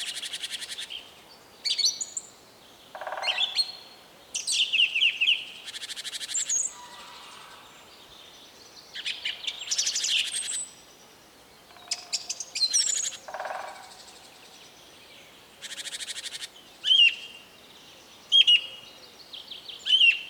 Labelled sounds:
Song Thrush (Turdus philomelos)
- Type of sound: song